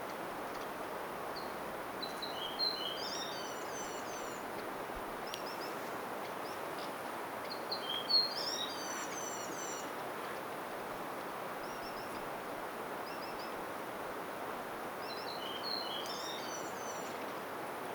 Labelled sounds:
Grey-cheeked Fulvetta (Alcippe morrisonia)
- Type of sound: song